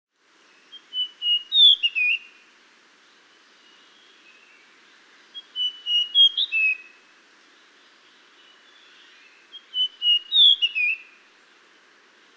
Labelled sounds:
Olive-flanked Ground Robin (Cossypha anomala)
- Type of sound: song
- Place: Chowo forest, Nyika NP, Zambia
- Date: 2017-12-09 06:45